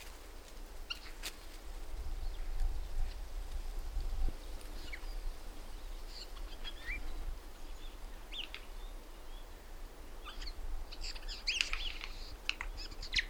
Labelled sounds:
Eurasian Jay (Garrulus glandarius)